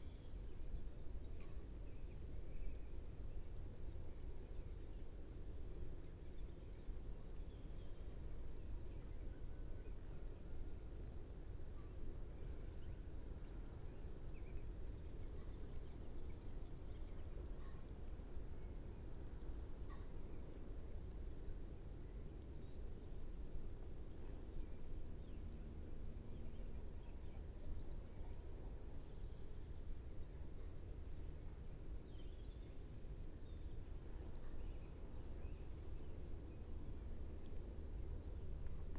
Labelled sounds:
Common Blackbird (Turdus merula)
- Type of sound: call